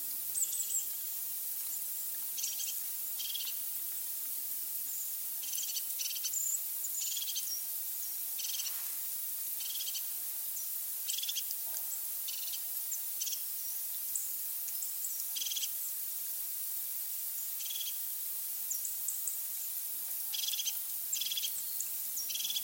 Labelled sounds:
European Crested Tit (Lophophanes cristatus)
- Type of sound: call
- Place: Heiligenberganlage, Heidelberg, Germany
- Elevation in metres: 400
- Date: 2021-11-23 11:39